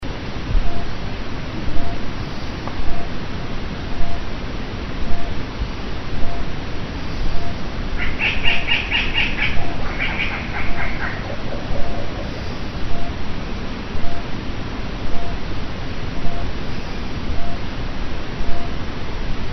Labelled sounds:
Rufous-legged Owl (Strix rufipes)
- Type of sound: call
- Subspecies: rufipes
- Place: PN La Campana, Chile
- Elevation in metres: 500
- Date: 2007-09-30 01:00